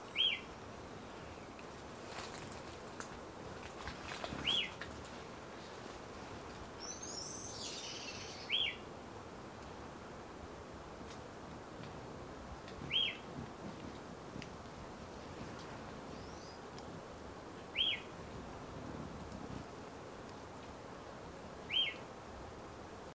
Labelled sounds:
White-crested Elaenia (Elaenia albiceps)
- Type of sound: call